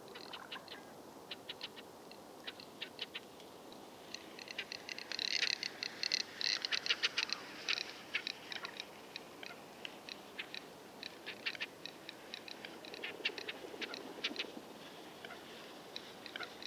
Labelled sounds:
Garganey (Spatula querquedula)